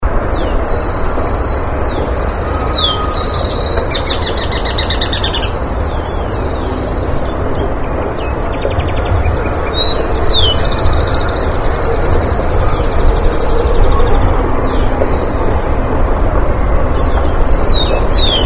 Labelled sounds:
Silvery-throated Spinetail (Synallaxis subpudica)
- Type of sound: song
- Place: Humedal de Cordoba, Colombia
- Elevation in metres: 2500
- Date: 2009-07-25 08:00